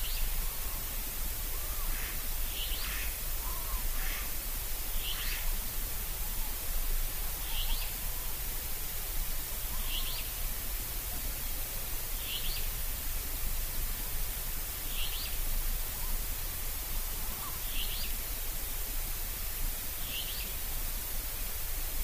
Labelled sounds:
Alder Flycatcher (Empidonax alnorum)
- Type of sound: song